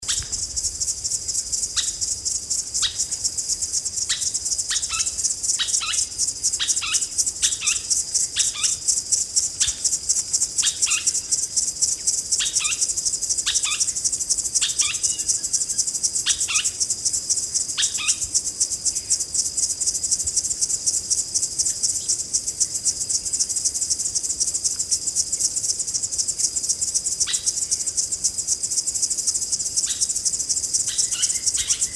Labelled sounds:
White-eyed Foliage-gleaner (Automolus leucophthalmus)
- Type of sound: call
- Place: Misiones: Macuco Trail, PN Cataratas del Iguazú, Argentina
- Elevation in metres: 188
- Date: 2019-01-19 07:00